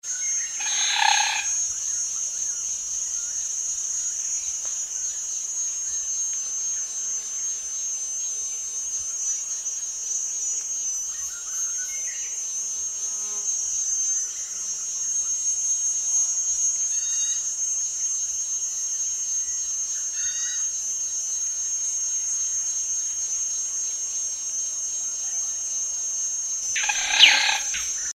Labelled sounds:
Grey-headed Broadbill (Smithornis sharpei)
- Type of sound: song
- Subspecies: zenkeri
- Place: Mankon Sacred Forest, Mankon, Cameroon
- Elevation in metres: 1300
- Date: 2012-04-03
- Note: Doing song flight from deep cover, eventually seen through a small gap. Filtered to try and cut down the bug noise